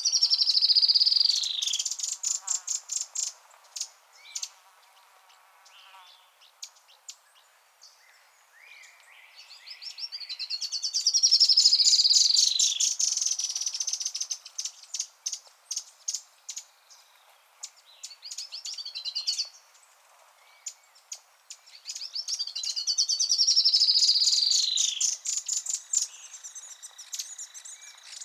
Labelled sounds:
Pale-legged Warbler (Myiothlypis signata)